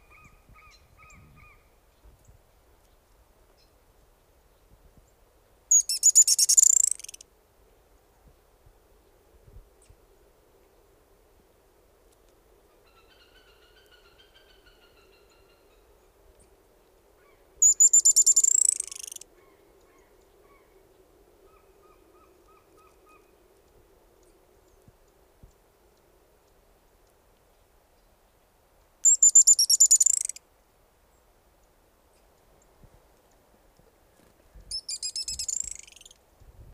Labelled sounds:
Striolated Tit-Spinetail (Leptasthenura striolata)
- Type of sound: song